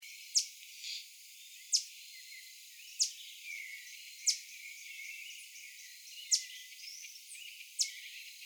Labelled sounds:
Black-throated Mango (Anthracothorax nigricollis)
- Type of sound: call
- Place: Parque Natural Augusto Rushi, São José dos Campos, SP, Brazil
- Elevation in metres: 750
- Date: 2010-10-09 10:10